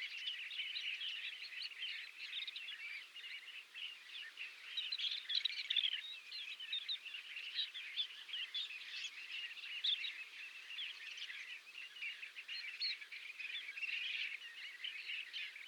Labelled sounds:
Dunlin (Calidris alpina)
- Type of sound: call